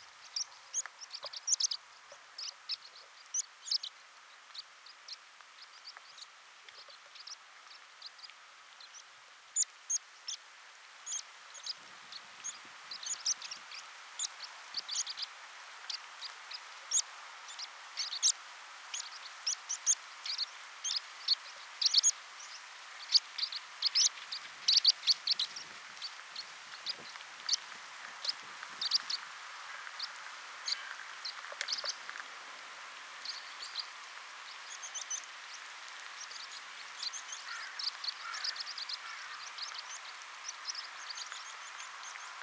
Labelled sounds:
Meadow Pipit (Anthus pratensis)
- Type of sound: flight call